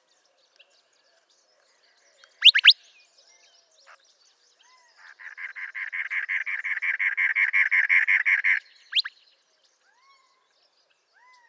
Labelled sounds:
Cactus Wren (Campylorhynchus brunneicapillus)